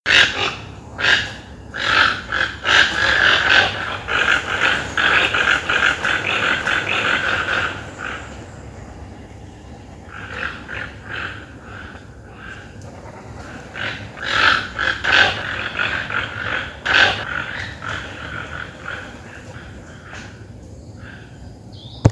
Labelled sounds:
Toco Toucan (Ramphastos toco)
- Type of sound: alarm call, begging call, call, duet, flight call, song
- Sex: female, male
- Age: adult
- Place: Goiânia, Goiânia, Goiás, Brazil
- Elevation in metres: 750
- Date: 2022-04-18 09:00